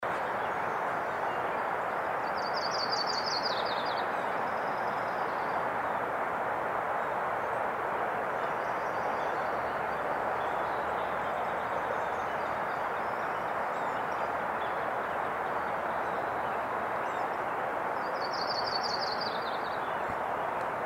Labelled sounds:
Myrtle Warbler (Setophaga coronata)
- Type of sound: song
- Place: Anderson (near Cincinnati), Hamilton County, Ohio, United States
- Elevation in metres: 150
- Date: 2015-04-29 07:30
- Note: The warbler was dark colors and gray. Did not see any yellow. High in the canopy next to a stream